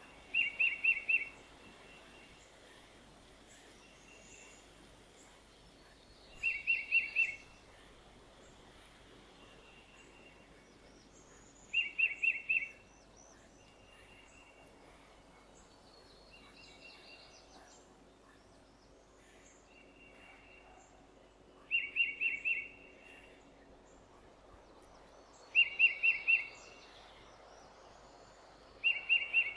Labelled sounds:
Tufted Titmouse (Baeolophus bicolor)
- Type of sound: call